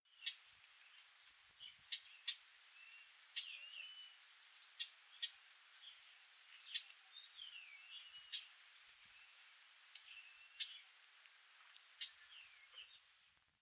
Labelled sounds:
Western Olivaceous Warbler (Iduna opaca)
- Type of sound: call
- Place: Toubab Dialaw, Thiès, Senegal
- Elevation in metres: 10
- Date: 2016-03-27 07:00
- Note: A single migrant or wintering bird calling while feeding in a mango tree